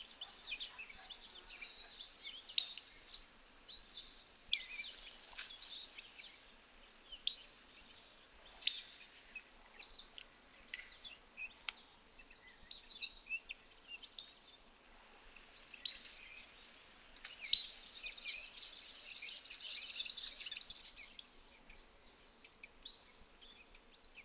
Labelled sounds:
Baglafecht Weaver (Ploceus baglafecht)